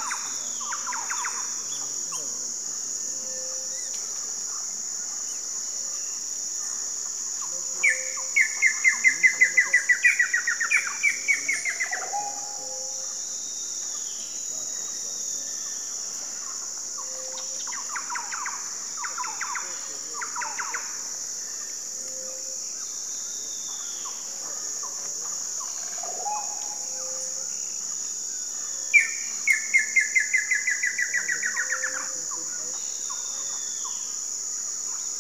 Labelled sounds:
White-lined Antbird (Myrmoborus lophotes)
- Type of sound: song